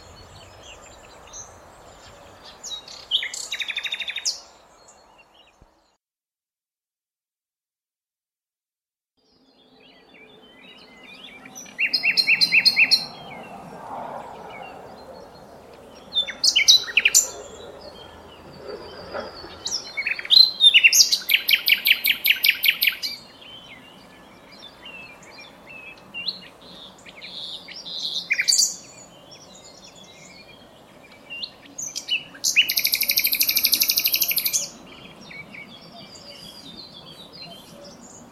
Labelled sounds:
Common Nightingale (Luscinia megarhynchos)
- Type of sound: song